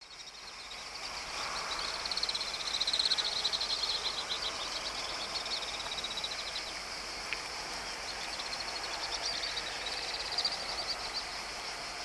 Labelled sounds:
Alpine Swift (Tachymarptis melba)
- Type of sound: call
- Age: adult, juvenile
- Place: Stara Novalja, otok Pag, Zadar, Croatia
- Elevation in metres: 30
- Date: 2021-09-01 10:30
- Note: Cca 30 ex. !